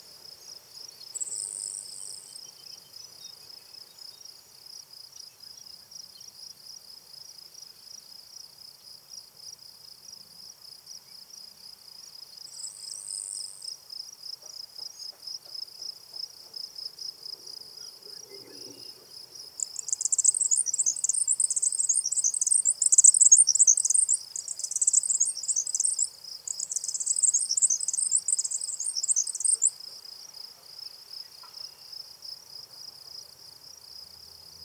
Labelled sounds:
Grasshopper Sparrow (Ammodramus savannarum)
- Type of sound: song